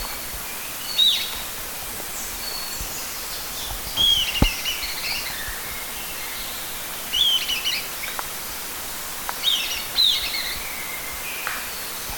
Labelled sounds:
Lesser Antillean Pewee (Contopus latirostris)
- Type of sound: song
- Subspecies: latirostris
- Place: Quilesse Forest Reserve, west of Micoud, St. Lucia, St Lucia
- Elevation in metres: 270
- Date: 1994-04-25
- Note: Two birds interacting